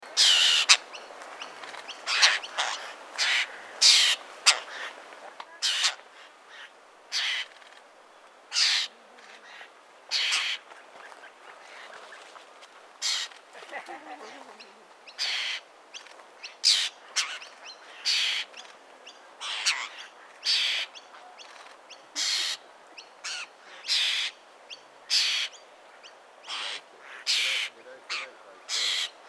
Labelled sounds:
Apostlebird (Struthidea cinerea)
- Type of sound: call
- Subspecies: cinerea
- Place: Victoria; Hatta-Kulkyne National Park, N, Australia
- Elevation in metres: 50
- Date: 2015-10-20 12:42